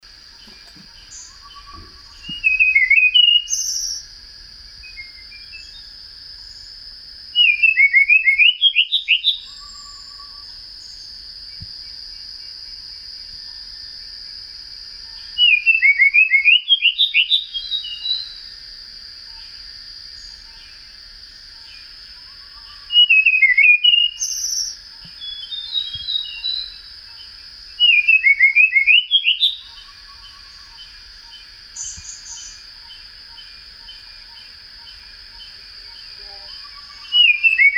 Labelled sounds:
Pale Blue Flycatcher (Cyornis unicolor)
- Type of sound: song
- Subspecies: diaoluoensis
- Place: Jianfengling Nature Reserve, Hainan Island, China
- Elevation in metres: 980
- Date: 2011-05-09 18:16